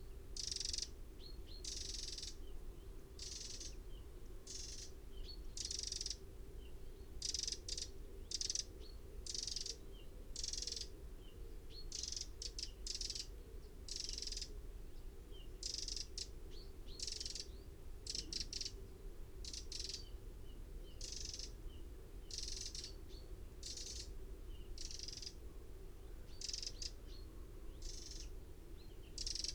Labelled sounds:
Eurasian Wren (Troglodytes troglodytes)
- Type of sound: call